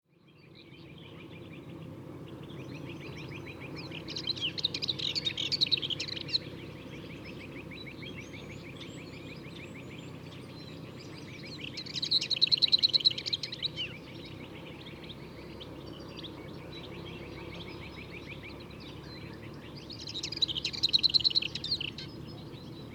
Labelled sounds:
Lesser Whitethroat (Curruca curruca)
- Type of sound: song
- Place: Isikli, Turkey
- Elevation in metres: 1100
- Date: 2007-06-26 06:00